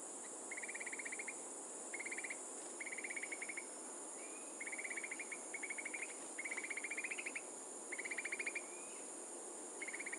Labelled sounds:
Cream-vented Bulbul (Pycnonotus simplex)